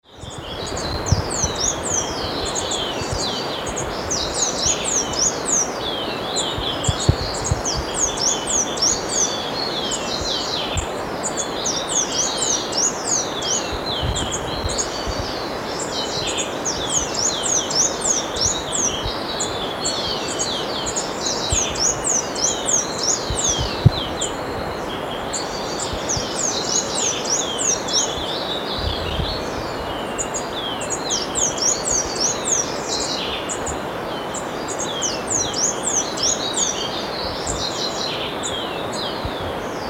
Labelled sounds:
Capped Conebill (Conirostrum albifrons)
- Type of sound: song
- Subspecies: atrocyaneum
- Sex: male
- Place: Carchi: Chilma, Ecuador
- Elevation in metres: 2160
- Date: 2002-03-09 06:00